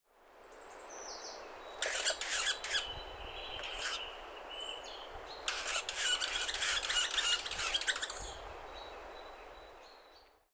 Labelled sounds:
Lesser Spotted Woodpecker (Dryobates minor)
- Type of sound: aggression call
- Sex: female
- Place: Gmina Iłowo-Osada (near Iłowo-Osada), działdowski, warmińsko-mazurskie, Poland
- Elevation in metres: 140
- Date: 2016-03-27 11:30